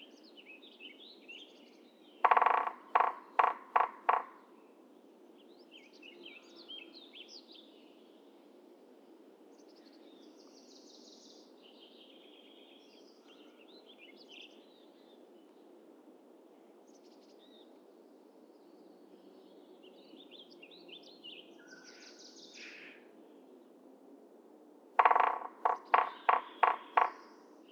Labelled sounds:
Williamson's Sapsucker (Sphyrapicus thyroideus)